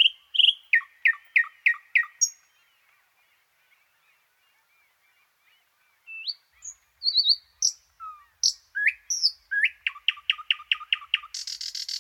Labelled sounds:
Thrush Nightingale (Luscinia luscinia)
- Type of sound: song